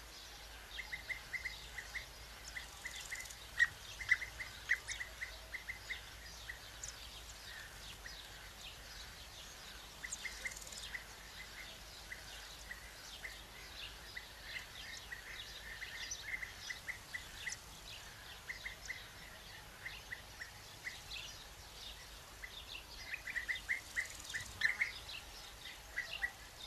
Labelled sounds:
European Bee-eater (Merops apiaster)